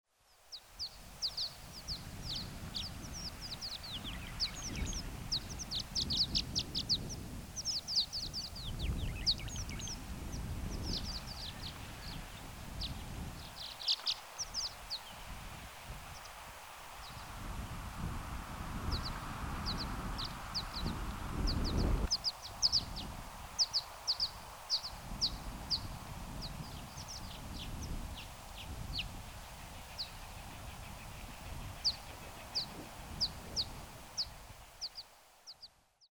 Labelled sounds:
Bahama Swallow (Tachycineta cyaneoviridis)
- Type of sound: call
- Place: Abaco Island, Bahamas
- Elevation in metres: 0
- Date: 2008-04-28